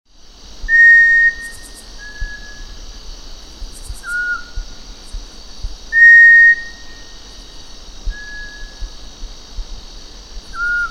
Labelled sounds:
Cinereous Tinamou (Crypturellus cinereus)
- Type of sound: song
- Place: Amazonia Lodge, Alto Madre de Dios, Peru
- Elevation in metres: 550
- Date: 2009-06-04 17:40
- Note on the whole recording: Not seen. Higher pitched song this species, but can anyone confirm that the lower pitch song is too?